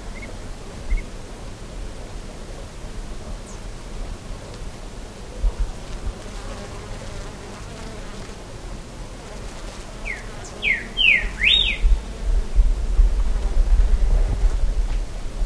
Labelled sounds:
Streaked Saltator (Saltator striatipectus)
- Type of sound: song